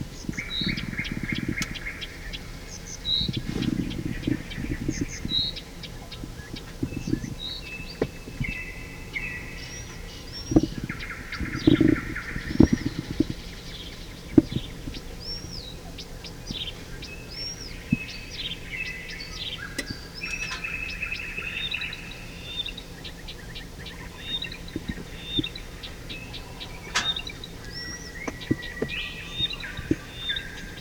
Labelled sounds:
Blyth's Reed Warbler (Acrocephalus dumetorum)
- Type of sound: song
- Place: Gotland, Gotlands län, Sweden
- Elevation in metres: 10
- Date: 2020-06-09 00:30